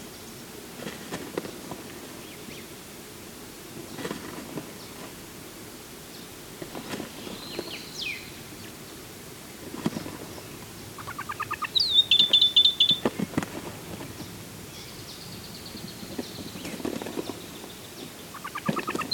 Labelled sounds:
Patagonian Mockingbird (Mimus patagonicus)
- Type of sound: song